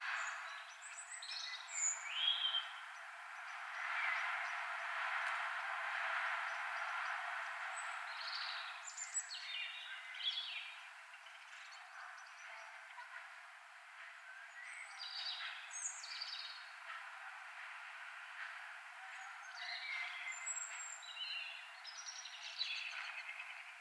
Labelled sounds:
European Robin (Erithacus rubecula)
- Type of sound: song
- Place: Bobingen / Schwettinger -in Bayern, Germany
- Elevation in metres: 516
- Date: 2021-02-09